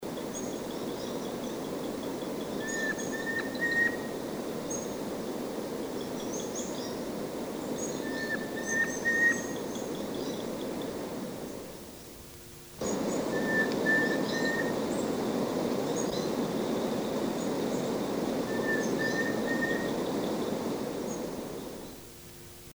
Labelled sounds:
Rufous-faced Antpitta (Grallaria erythrotis)
- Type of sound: song
- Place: La Paz: near Chuspipata, Bolivia
- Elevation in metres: 2750
- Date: 1984-01-16